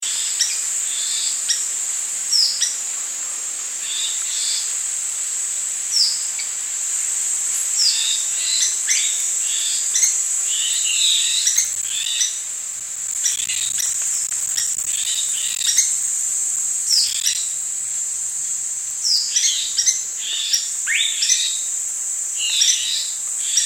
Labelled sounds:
White-bellied Tody-Tyrant (Hemitriccus griseipectus)
- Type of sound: call
- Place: Flexeiras, AL. Near telecom tower, Brazil
- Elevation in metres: 300
- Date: 1998-03-21 11:00